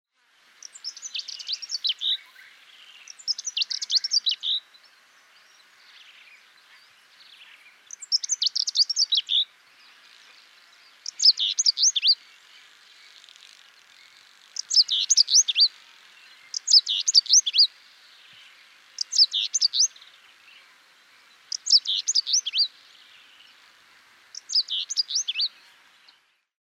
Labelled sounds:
Straw-tailed Whydah (Vidua fischeri)
- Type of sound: song
- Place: South of Yabello, Ethiopia
- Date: 2015-12-15 16:00